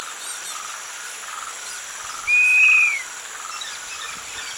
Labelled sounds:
Yellow-bellied Elaenia (Elaenia flavogaster)
- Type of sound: call
- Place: Roura, Beauséjour, French Guiana
- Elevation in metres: 110
- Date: 2019-04-07 16:30